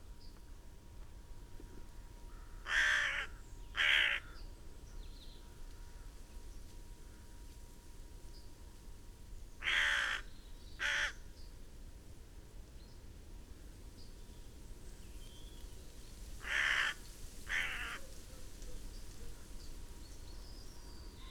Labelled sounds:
Carrion Crow (Corvus corone)
- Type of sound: call, flight call
- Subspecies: corone
- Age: adult
- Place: Ryedale District, (near Helperthorpe), North Yorkshire, England, United Kingdom
- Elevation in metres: 90
- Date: 2019-10-13 08:28
- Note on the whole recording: Crow call ... parabolic ... not filtered ... background noise